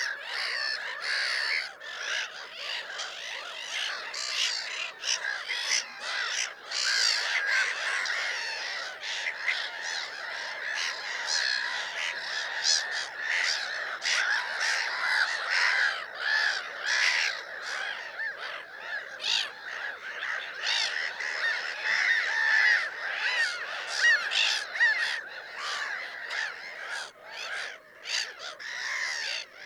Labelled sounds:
Black-headed Gull (Chroicocephalus ridibundus)
- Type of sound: call